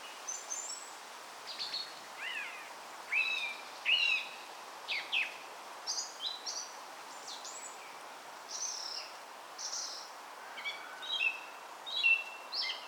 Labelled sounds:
Song Thrush (Turdus philomelos)
- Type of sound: song